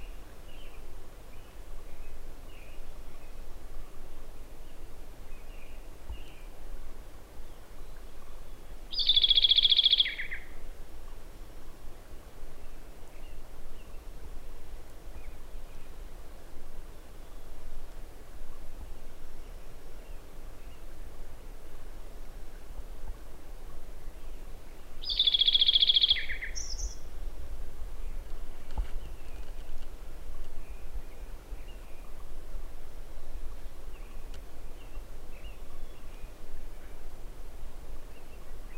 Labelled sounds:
Lincoln's Sparrow (Melospiza lincolnii)
- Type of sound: song